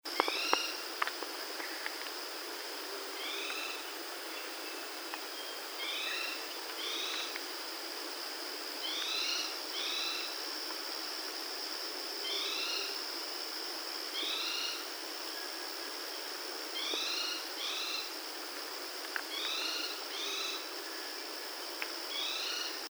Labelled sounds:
Black-headed Nightingale-Thrush (Catharus mexicanus)
- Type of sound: call
- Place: Tamaulipas, Rancho del Cielo, Mexico
- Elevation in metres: 1100
- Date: 1989-08-15
- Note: Rising mewing calls